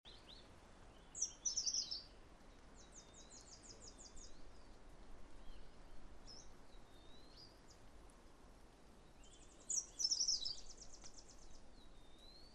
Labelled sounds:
Chestnut-headed Tesia (Cettia castaneocoronata)
- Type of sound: song
- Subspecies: castaneocoronata
- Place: near summit, Emei Shan, Sichuan, China
- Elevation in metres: 2400
- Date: 2016-06-10 12:30